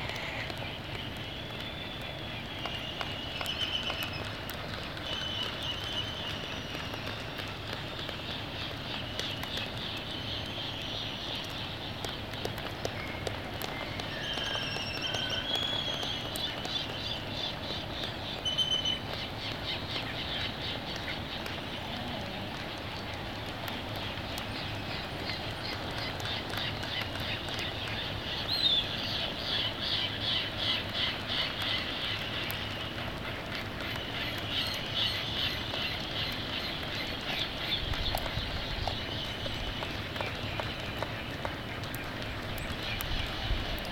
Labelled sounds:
Laysan Albatross (Phoebastria immutabilis)